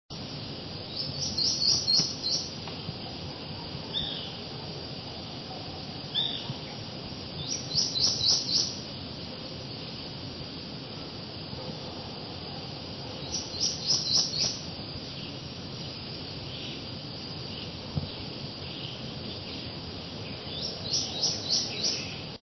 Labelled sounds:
Plain Xenops (Xenops minutus)
- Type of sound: call
- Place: Borore, Sao Paulo city, Sao Paulo State, Brazil
- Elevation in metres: 750
- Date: 2006-03-28 08:00